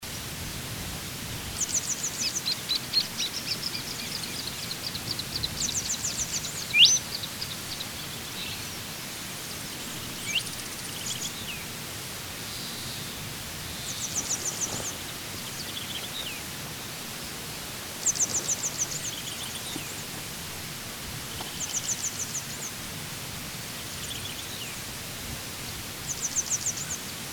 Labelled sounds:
Andean Tinamou (Nothoprocta pentlandii)
- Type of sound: song
- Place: Argentina Salta: Finca El Candado, Argentina
- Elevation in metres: 3000
- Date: 2012-11-11 13:20